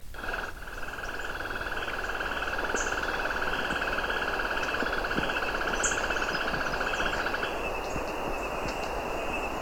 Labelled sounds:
Merida Tapaculo (Scytalopus meridanus)
- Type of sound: song
- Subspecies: meridanus
- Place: Pico Humboldt trail, Merida, Venezuela
- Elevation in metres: 2000
- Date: 1997-04-19 10:00
- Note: ID certainty 80%. (Archiv. tape 59 side A track 40 seq. A)